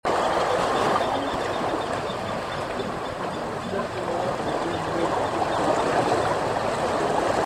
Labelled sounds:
Madagascar Pratincole (Glareola ocularis)
- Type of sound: alarm call, waves
- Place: Chez Aroll, Masoala NP, Madagascar
- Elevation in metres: 10
- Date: 2013-11-09 06:30